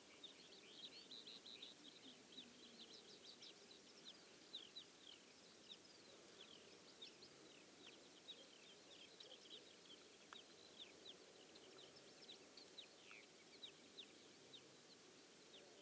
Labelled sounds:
Isabelline Wheatear (Oenanthe isabellina)